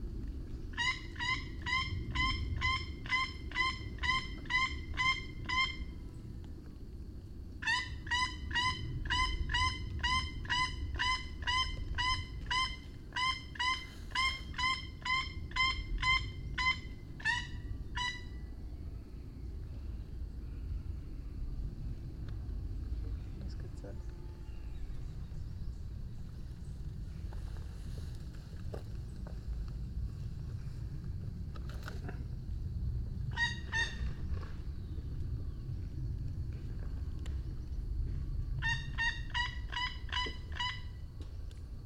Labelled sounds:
Plate-billed Mountain Toucan (Andigena laminirostris)
- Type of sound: song
- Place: Paz de las Aves, Pichincha, Ecuador
- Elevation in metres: 1800
- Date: 2019-08-30 07:30